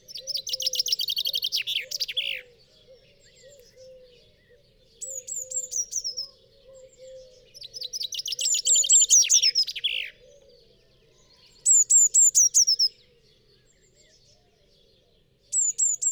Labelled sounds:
Eurasian Blue Tit (Cyanistes caeruleus)
- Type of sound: song